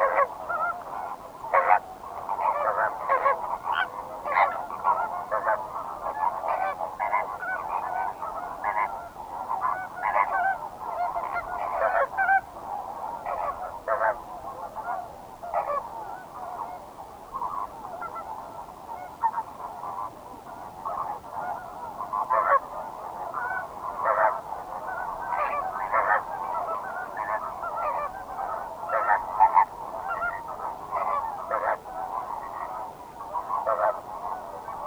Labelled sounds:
Greater Flamingo (Phoenicopterus roseus)
- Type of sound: call